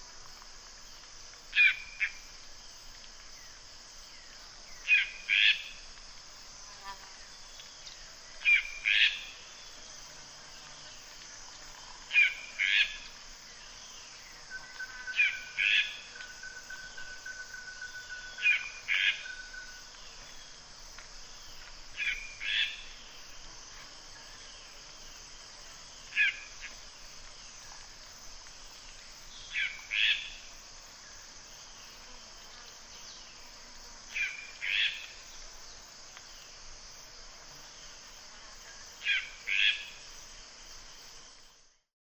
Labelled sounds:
Blue-throated Roller (Eurystomus gularis)
- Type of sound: call